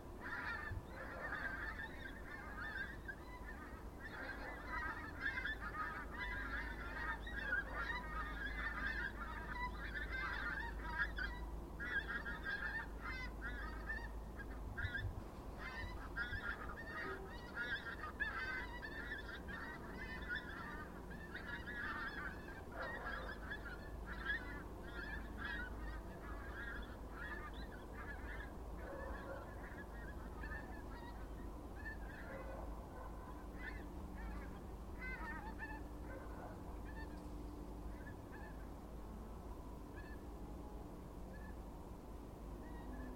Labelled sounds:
Pink-footed Goose (Anser brachyrhynchus)